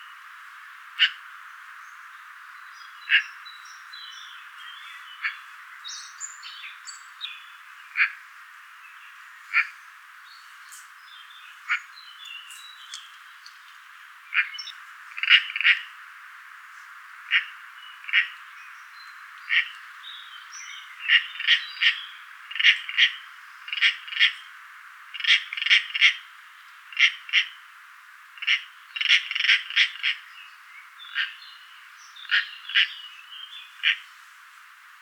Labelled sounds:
European Roller (Coracias garrulus)
- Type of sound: call
- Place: Castiglione della Pescaia, fiumara, Italy
- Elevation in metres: 0
- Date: 2013-05-26 09:00